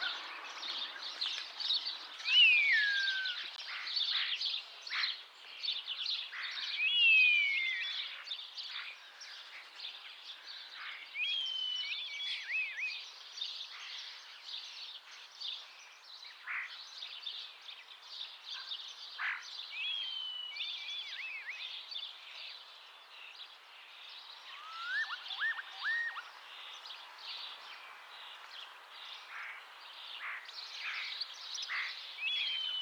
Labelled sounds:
Common Starling (Sturnus vulgaris)